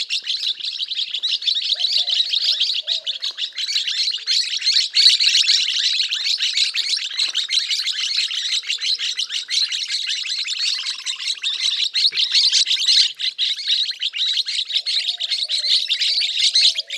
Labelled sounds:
Mexican Parrotlet (Forpus cyanopygius)
- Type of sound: call